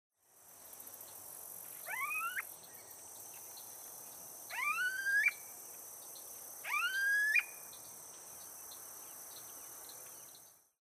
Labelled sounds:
Smooth-billed Ani (Crotophaga ani)
- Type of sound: call
- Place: Arthur R. Mitchell Loxahatchee Natonal Wildlife Refuge, Palm Beach, Florida, United States
- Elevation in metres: 10
- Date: 2015-07-18 07:37
- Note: -at nesting tree -tree along canal surrounded by marsh